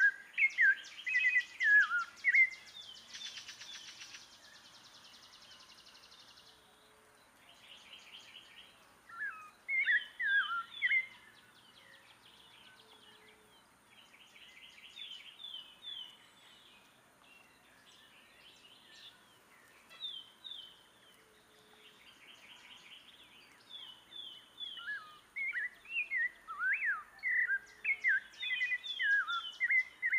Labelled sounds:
Clay-colored Thrush (Turdus grayi)
- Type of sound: song